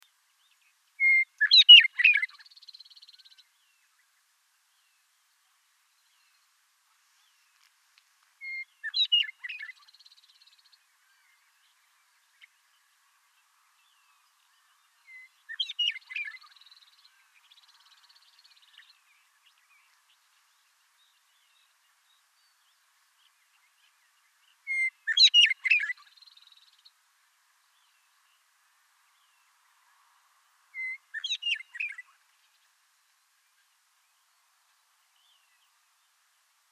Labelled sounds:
Western Meadowlark (Sturnella neglecta)
- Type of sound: song
- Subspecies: neglecta
- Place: State Line Road, Hidalgo County, New Mexico, United States
- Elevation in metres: 1200
- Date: 2020-03-14 08:37